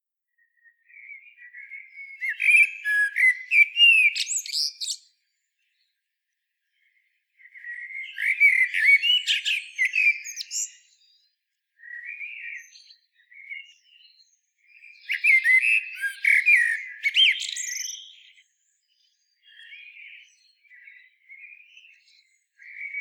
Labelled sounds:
Common Blackbird (Turdus merula)
- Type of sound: song
- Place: Essen-Werden, Ruhrgebiet, Nordrhein-Westfalen, Germany
- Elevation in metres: 80
- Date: 2017-03-19 05:31